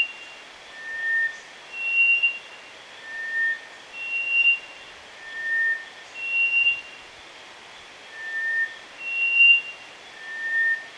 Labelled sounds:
Chestnut-breasted Wren (Cyphorhinus thoracicus)
- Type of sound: song